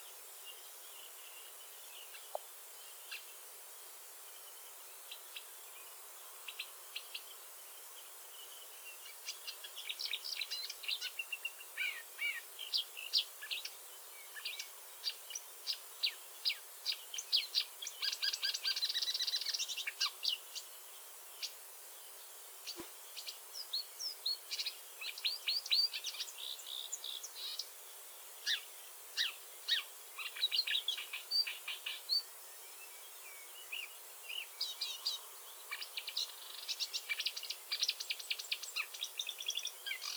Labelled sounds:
Marsh Warbler (Acrocephalus palustris)